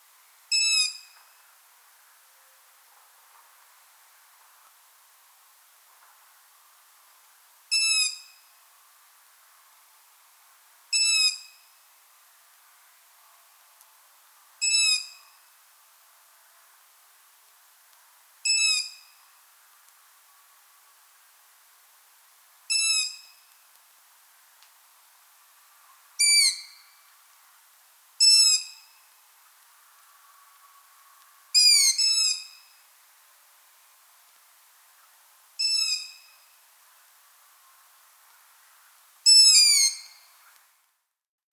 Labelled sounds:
Long-eared Owl (Asio otus)
- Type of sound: begging call